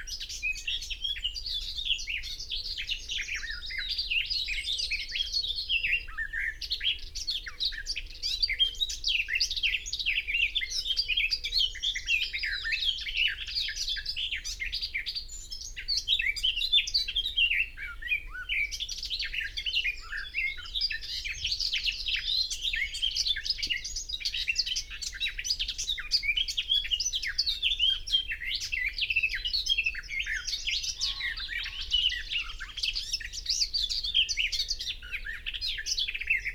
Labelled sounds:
Garden Warbler (Sylvia borin)
- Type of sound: song